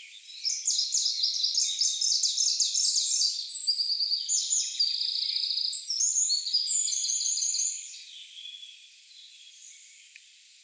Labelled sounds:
Greenish Warbler (Phylloscopus trochiloides)
- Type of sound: song